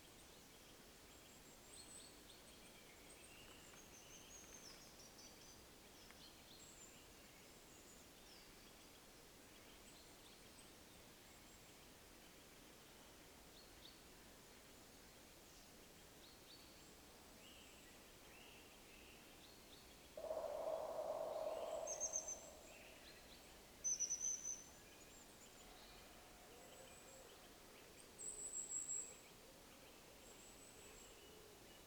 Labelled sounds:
Eurasian Treecreeper (Certhia familiaris)
- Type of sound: song